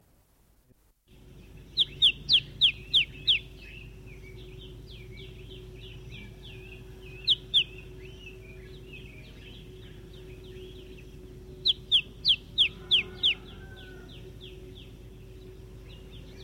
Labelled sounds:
Splendid Sunbird (Cinnyris coccinigastrus)
- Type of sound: song
- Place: Legon Hill, near Common Hall, University of Ghana, Ghana
- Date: 1975-06-17